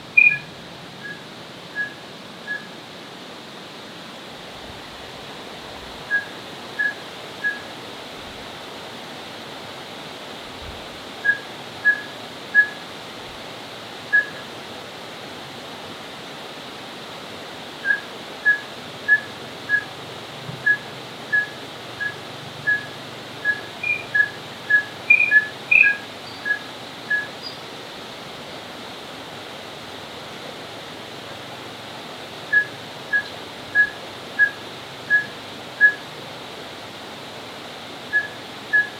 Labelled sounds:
Greater Racket-tailed Drongo (Dicrurus paradiseus)
- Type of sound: call
- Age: adult
- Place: Kinta District (near Ipoh), Negeri Perak, Malaysia
- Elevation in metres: 180
- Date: 2019-11-25 07:45
- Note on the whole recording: I saw these two Greater Racket-tailed Drongo hawking insects as a ‘family’ unit - an adult parent and an immature bird. These two birds were very vocal, calling out individually or as a ‘duet’. A call recording is available here (composite of 3 recordings) of their ‘basic’ loud advertising calls ‘kliyop’ and some ‘duet’ calls